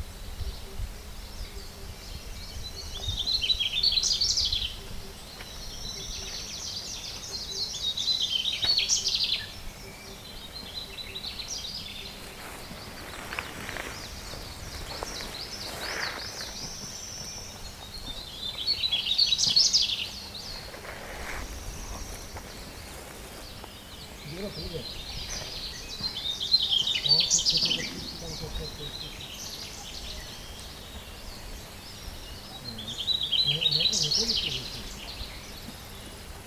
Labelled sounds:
Mugimaki Flycatcher (Ficedula mugimaki)
- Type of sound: song